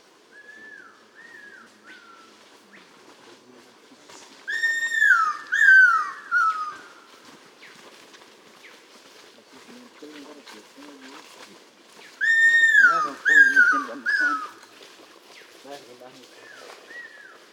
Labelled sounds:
Cuckoo Roller (Leptosomus discolor)
- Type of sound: song